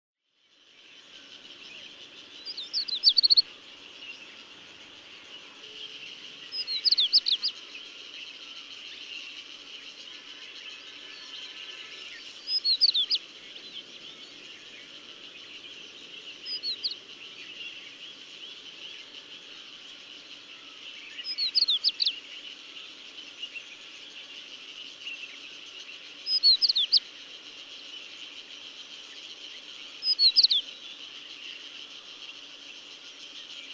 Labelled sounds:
Grey Bush Chat (Saxicola ferreus)
- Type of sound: song
- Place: Sattal, Nainital, Uttarakhand, India
- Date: 2019-04-13 16:00